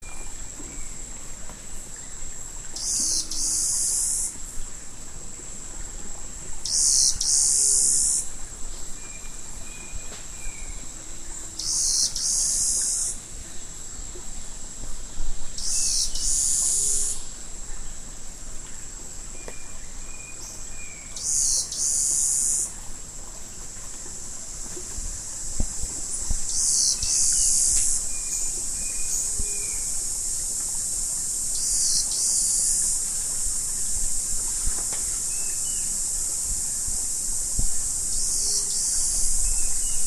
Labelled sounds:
Orange-billed Sparrow (Arremon aurantiirostris)
- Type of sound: song
- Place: El Paujil ProAves Reserve, Santander, Colombia
- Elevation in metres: 190
- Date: 2013-01-29 07:00